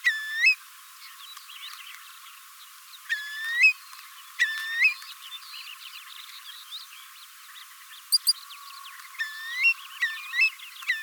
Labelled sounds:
Eurasian Curlew (Numenius arquata)
- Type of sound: call